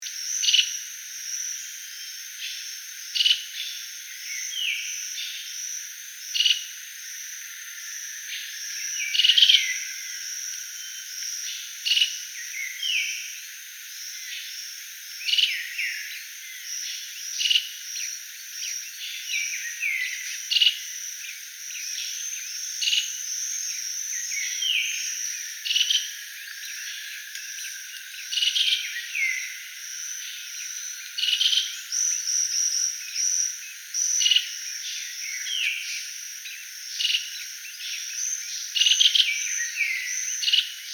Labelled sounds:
Fulvous-vented Euphonia (Euphonia fulvicrissa)
- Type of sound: call
- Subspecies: purpurascens
- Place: Humedal del Yalare, Esmeraldas, Ecuador
- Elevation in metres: 30
- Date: 2008-01-18 10:00
- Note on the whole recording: calls from a female foraging high in a tree